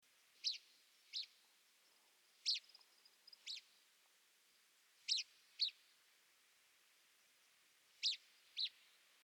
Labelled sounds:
Richard's Pipit (Anthus richardi)
- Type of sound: call, flight call
- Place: Hengsha Island, Shanghai, Chongming, China
- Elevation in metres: 0
- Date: 2023-10-24 12:00